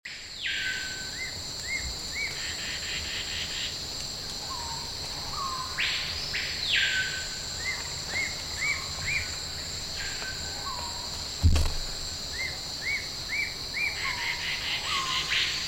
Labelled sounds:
Pearly Antshrike (Megastictus margaritatus)
- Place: PNN Chiribiquete, cuñaré, Colombia
- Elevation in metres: 350
- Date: 2000-01-11